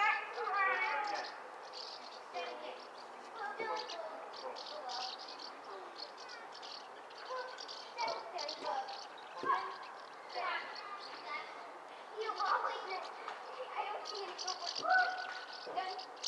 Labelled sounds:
Common House Martin (Delichon urbicum)
- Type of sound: flight call